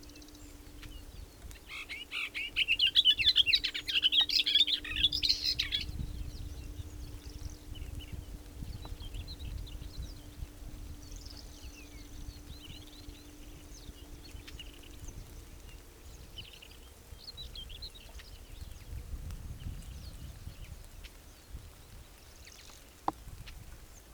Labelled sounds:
Booted Warbler (Iduna caligata)
- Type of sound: song